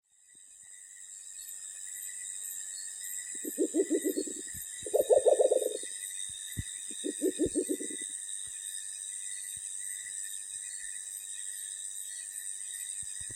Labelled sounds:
Tawny-browed Owl (Pulsatrix koeniswaldiana)
- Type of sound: song
- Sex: female, male
- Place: Hotel Donati, Itatiaia NP, Rio de Janeiro state, Brazil
- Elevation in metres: 850
- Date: 2011-11-03 19:30
- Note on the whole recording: Duetting pair near the entrance of Hotel Donati. Recording is filtered to eliminate the sounds of insects